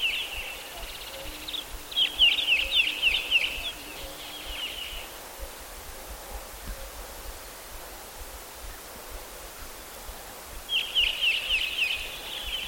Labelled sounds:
Red-fronted Rosefinch (Carpodacus puniceus)
- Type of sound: song
- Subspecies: longirostris
- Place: Kanda Shan Pass, Qinghai, China
- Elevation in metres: 4300
- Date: 2014-07-07 08:30